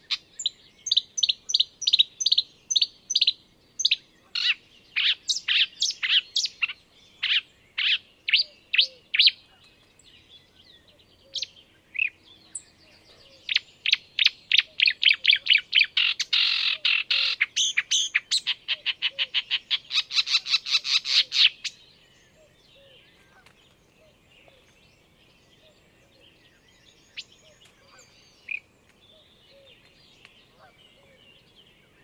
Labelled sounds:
Marsh Warbler (Acrocephalus palustris)
- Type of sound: song